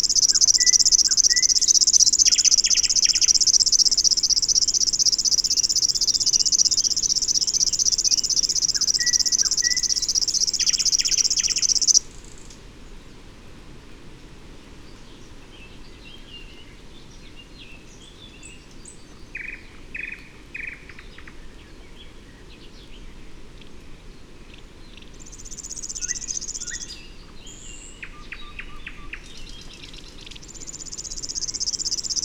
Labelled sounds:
River Warbler (Locustella fluviatilis)
- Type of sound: song